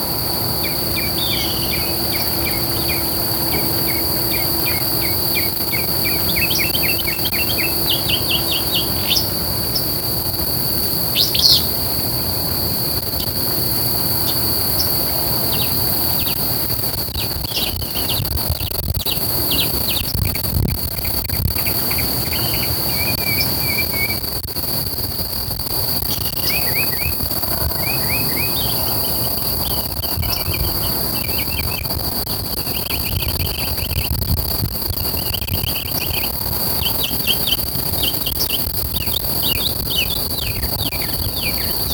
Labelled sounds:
Willow Flycatcher (Empidonax traillii)